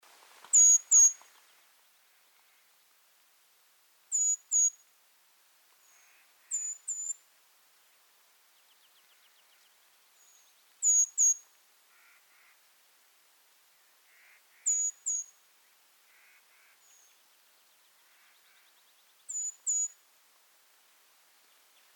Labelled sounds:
Brown Creeper (Certhia americana)
- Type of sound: call
- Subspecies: zelotes
- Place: Inyo Mountains, Inyo, California, United States
- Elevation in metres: 3100
- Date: 2000-06-16 09:15
- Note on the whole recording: zelotes by Grinnell & Miller; J. Dan Webster in Phillips not precise, but makes no case to contrary, dealing only with S, E, and N Nevada, not really W Nevada or far E California